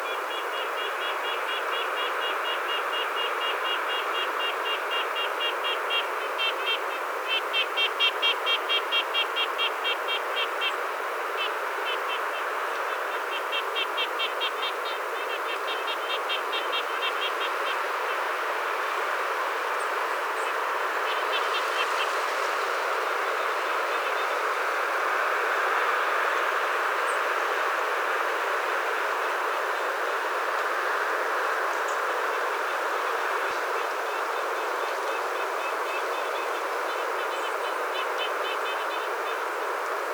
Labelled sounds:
Red-breasted Nuthatch (Sitta canadensis)
- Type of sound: call
- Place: Malcolm Knapp Research Forest, British Columbia, Canada
- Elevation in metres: 160
- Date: 2019-03-03 11:30